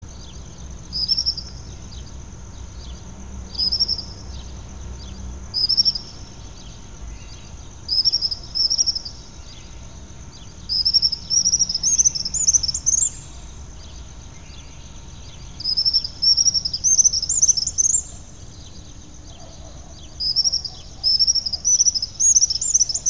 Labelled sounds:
Tropical Kingbird (Tyrannus melancholicus)
- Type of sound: song
- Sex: male
- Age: adult
- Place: Mossoró, Mossoró, Rio Grande do Norte, Brazil
- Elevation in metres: 20
- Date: 2015-03-31 04:59
- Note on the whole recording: Canto ao amanhecer do dia